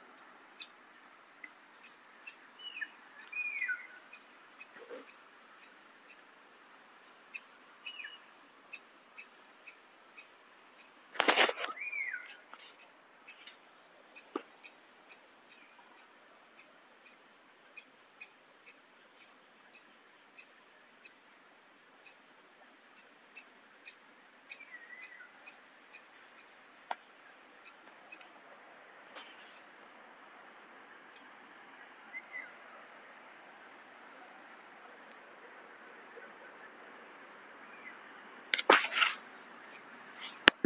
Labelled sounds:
Eurasian Golden Oriole (Oriolus oriolus)
- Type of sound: song